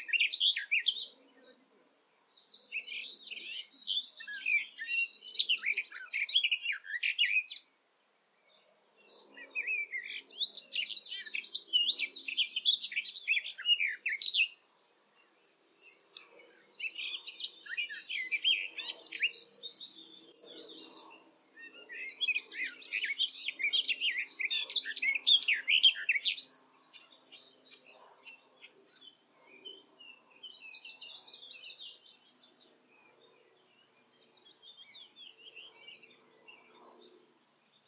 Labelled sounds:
Garden Warbler (Sylvia borin)
- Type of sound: song